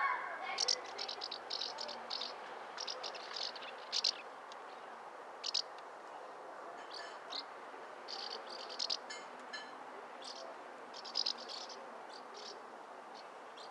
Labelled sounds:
Common House Martin (Delichon urbicum)
- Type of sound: flight call